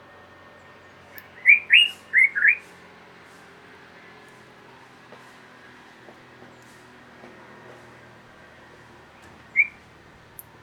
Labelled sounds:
Dark-capped Bulbul (Pycnonotus tricolor)
- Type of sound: song
- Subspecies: layardi
- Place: Research Flats on campus, University of Dar es salaam, Tanzania
- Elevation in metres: 100
- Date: 2018-10-27 09:00